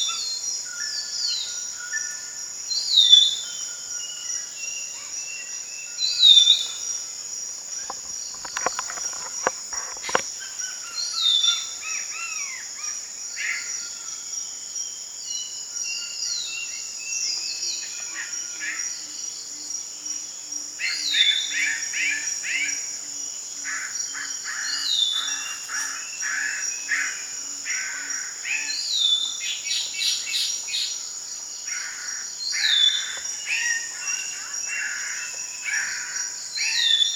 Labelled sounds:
Bornean Bristlehead (Pityriasis gymnocephala)
- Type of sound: song